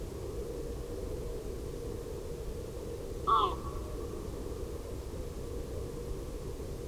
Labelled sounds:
Eurasian Bittern (Botaurus stellaris)
- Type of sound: nocturnal flight call
- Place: Tjele, Viborg Municipality, Central Denmark Region, Denmark
- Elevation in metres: 10
- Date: 2024-03-07 19:30